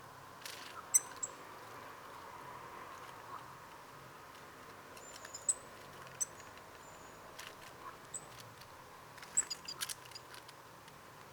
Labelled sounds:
Willow Tit (Poecile montanus)
- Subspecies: salicarius